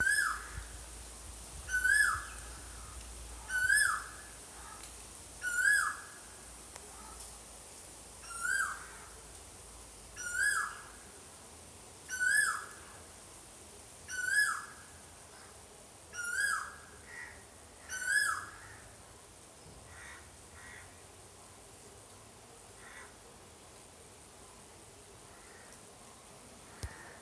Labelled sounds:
Asian Koel (Eudynamys scolopaceus)
- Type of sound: song
- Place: Venmony, Alappuzha, Kerala, India
- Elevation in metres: 10
- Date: 2016-03-29 10:30